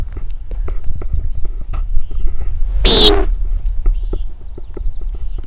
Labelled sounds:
Common Nighthawk (Chordeiles minor)
- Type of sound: flight call
- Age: adult
- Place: Quilcene, Jefferson County, Washington, United States
- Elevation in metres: 180
- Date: 2020-07-05 20:39
- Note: habitat: forest clearcut on top of a hill, wide open clearing with minimal regrowth surrounded by 20-30 year doug fir forest. Bird was high in the sky calling, then dove down to swoop right at me calling and booming. Some mic interference in the recording due to dodging the bird